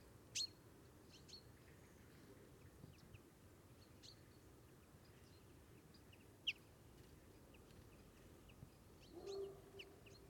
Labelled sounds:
Common Chaffinch (Fringilla coelebs)
- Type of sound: call, flight call
- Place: Arrondissement de Saint-Jean-d'Angély (near Saint-Savinien), Charente-Maritime, Nouvelle-Aquitaine, France
- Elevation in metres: 0
- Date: 2020-11-29